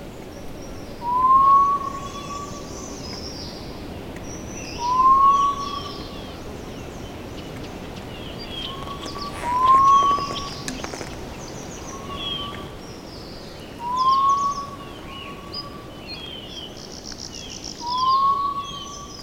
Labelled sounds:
Hill Partridge (Arborophila torqueola)
- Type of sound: call